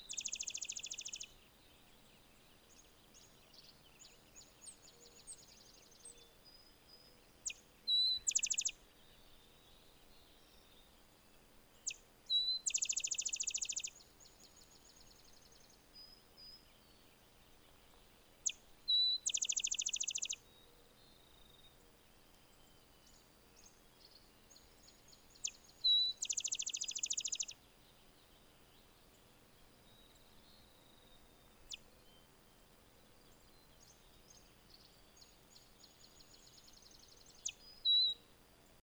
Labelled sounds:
Rufous-winged Sparrow (Peucaea carpalis)
- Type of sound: song